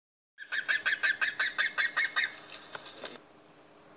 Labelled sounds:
Black-chested Buzzard-Eagle (Geranoaetus melanoleucus)
- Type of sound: call
- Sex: female
- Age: adult
- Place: Centro de Rehabilitación de Aves Rapaces, Talagante, Región Metropolitana, Chile
- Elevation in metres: 340
- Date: 2019-12-10 11:00
- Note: Ejemplar en cautiverio. Centro de rehabilitación de aves rapaces CRAR